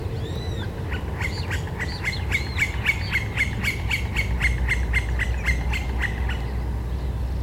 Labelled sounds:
Campo Flicker (Colaptes campestris)
- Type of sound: song
- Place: Victoria, Entre Ríos, Argentina
- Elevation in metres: 10
- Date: 2017-11-10 09:00